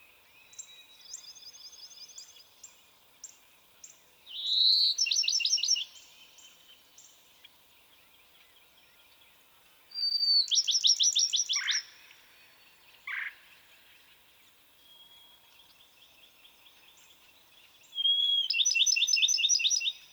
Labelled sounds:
Bachman's Sparrow (Peucaea aestivalis)
- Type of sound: song